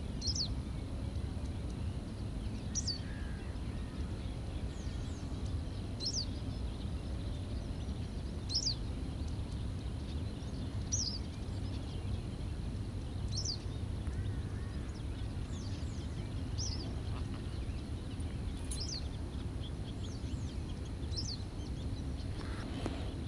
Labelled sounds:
Western Yellow Wagtail (Motacilla flava)